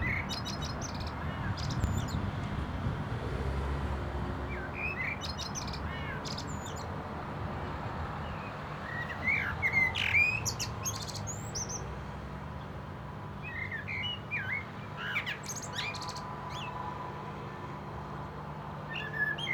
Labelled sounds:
Common Blackbird (Turdus merula)